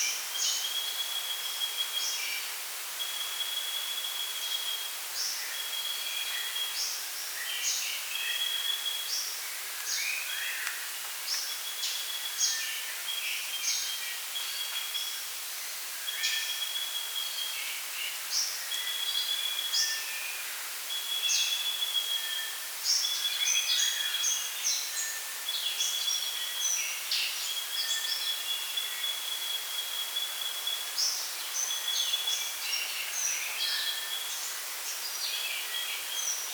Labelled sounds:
Sharpe's Akalat (Sheppardia sharpei)
- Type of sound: call
- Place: Dibililo camp, Mafwemiro forest, Mpwapwa, Dodoma Region, Tanzania
- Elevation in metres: 1972
- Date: 2019-06-09 07:14